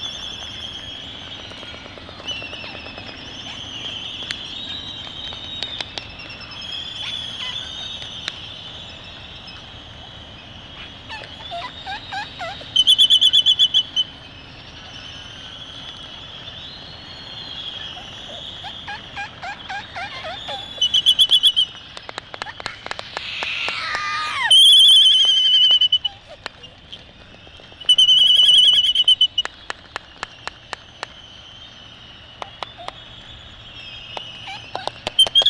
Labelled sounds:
Laysan Albatross (Phoebastria immutabilis)